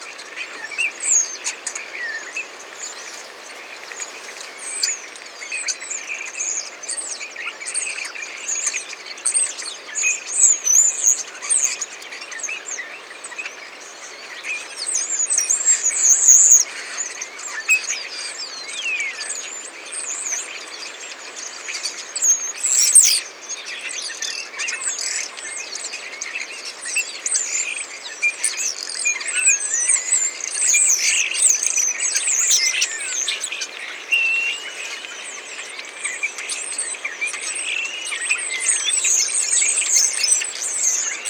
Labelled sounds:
Common Starling (Sturnus vulgaris)
- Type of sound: local mimicry, mimicry/imitation, song
- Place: Île-de-Sein, Finistère, Bretagne, France
- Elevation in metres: 0
- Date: 2020-09-10 08:00